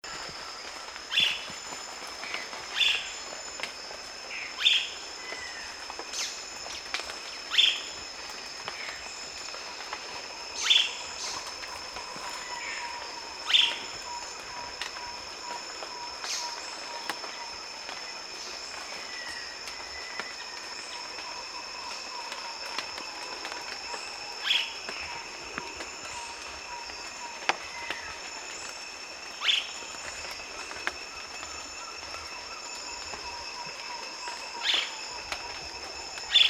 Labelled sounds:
Ash-throated Gnateater (Conopophaga peruviana)
- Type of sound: call
- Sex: male
- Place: Rio Chandless - Parque Estadual Chandless, Manoel Urbano - Acre, Brazil
- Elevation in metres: 180
- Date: 2019-05-07 07:30